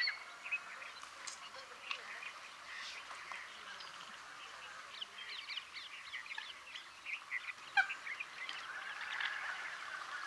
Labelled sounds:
Greater Spotted Eagle (Clanga clanga)
- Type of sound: call